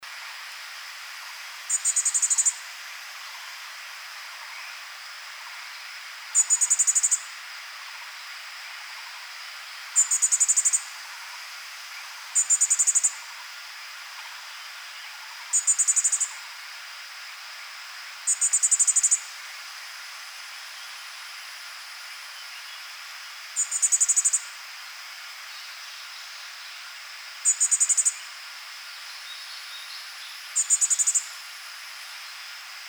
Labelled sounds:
Chestnut-bellied Tit (Sittiparus castaneoventris)
- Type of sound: song
- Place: Heping District, Taichung City, Taiwan
- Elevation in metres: 800
- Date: 2014-05-08 12:58
- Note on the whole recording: sometimes split as Taiwan Varied Tit. A pair, with both birds calling on the second half of this cut. Same bird(s) as on XC187453